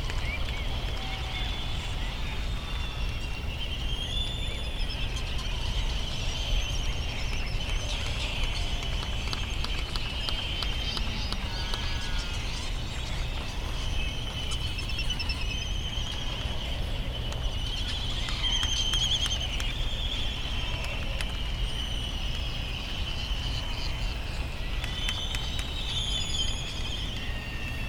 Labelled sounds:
Laysan Albatross (Phoebastria immutabilis)